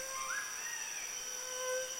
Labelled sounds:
Scaly-breasted Woodpecker (Celeus grammicus)
- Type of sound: song
- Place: Alto Japurá, margem esquerda., Brazil
- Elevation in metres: 120
- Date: 2014-09-16 08:00